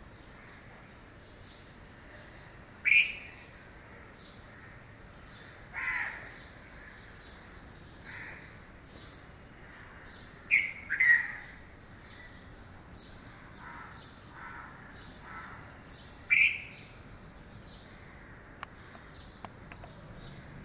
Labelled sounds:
Red-vented Bulbul (Pycnonotus cafer)
- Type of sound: song